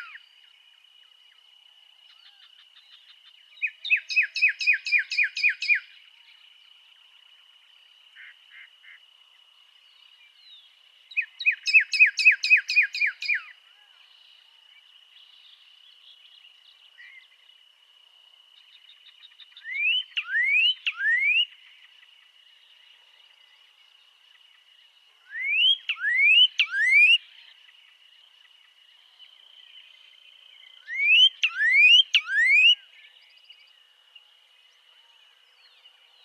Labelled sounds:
Pyrrhuloxia (Cardinalis sinuatus)
- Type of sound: song